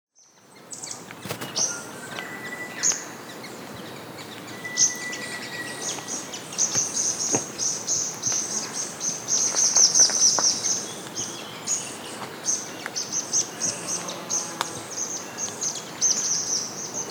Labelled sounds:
Whitehead (Mohoua albicilla)
- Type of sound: begging call, call, song
- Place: Waipapa Ecological Area, Pureora Forest, North Island, New Zealand
- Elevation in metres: 300
- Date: 2018-11-27 09:00
- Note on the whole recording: Natural begging calls from two fledged juveniles as they followed around three adults at least 25-30m up in canopy of podocarp-dominated forest